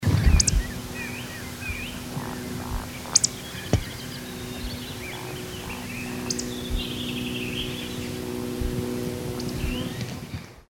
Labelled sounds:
Eurasian Woodcock (Scolopax rusticola)
- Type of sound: roding
- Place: Akio, Finland
- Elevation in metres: 2
- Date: 1982-06-28
- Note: Ref. tape B 139-140